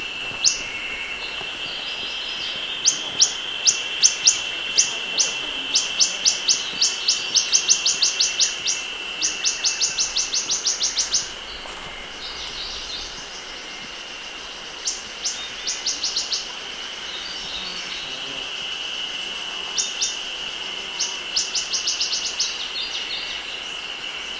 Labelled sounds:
Chinese Leaf Warbler (Phylloscopus yunnanensis)
- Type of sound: call
- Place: Foping Nature Reserve, Qinling Mountains, Shaanxi, China
- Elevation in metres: 1600
- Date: 2015-05-26 11:00